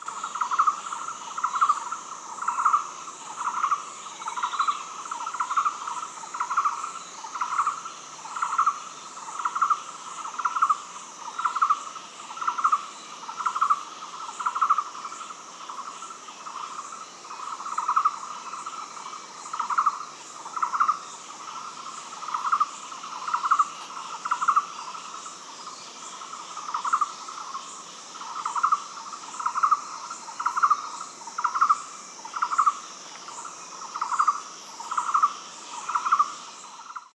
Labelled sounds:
Indochinese Barbet (Psilopogon annamensis)
- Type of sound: song
- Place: Ta Nung Valley, Da Lat, Vietnam
- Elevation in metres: 1200
- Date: 2024-01-05 08:00